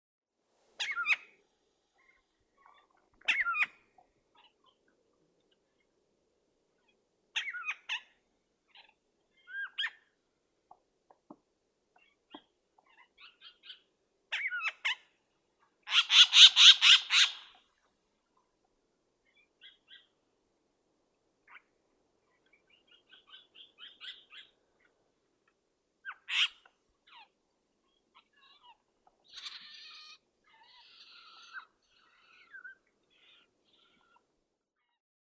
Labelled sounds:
Siberian Jay (Perisoreus infaustus)
- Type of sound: song
- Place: Folldal, Hedmark, Norway
- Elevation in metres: 900
- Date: 2018-06-26 17:12